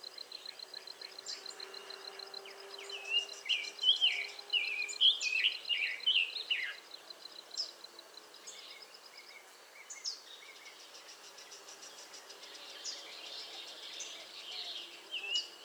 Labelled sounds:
Summer Tanager (Piranga rubra)
- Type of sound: song